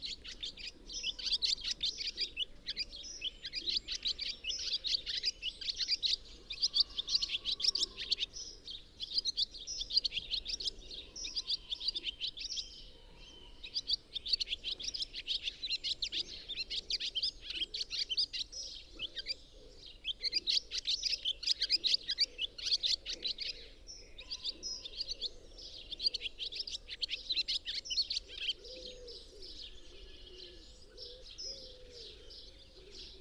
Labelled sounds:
Barn Swallow (Hirundo rustica)
- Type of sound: call, song
- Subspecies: rustica
- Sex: male
- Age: adult
- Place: Ryedale District, (near Helperthorpe), North Yorkshire, England, United Kingdom
- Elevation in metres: 80
- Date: 2020-05-26 06:30
- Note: Swallow call ... song ... dpa 4060s in parabolic to MixPre3 ... not edited ... background noise